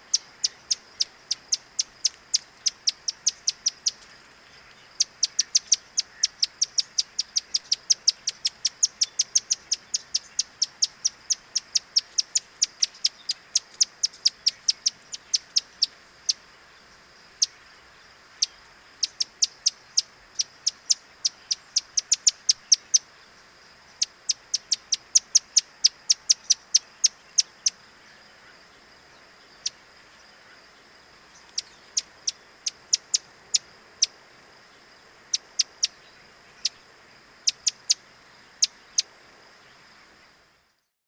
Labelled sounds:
Verdin (Auriparus flaviceps)
- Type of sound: call